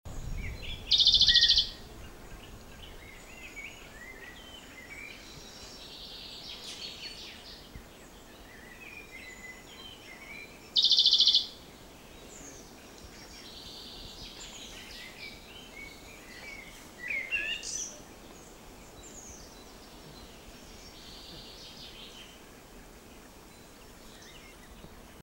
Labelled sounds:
Eastern Bonelli's Warbler (Phylloscopus orientalis)
- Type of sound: song
- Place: Silifke, Mersin, Turkey
- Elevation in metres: 1300
- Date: 2011-05-25 10:00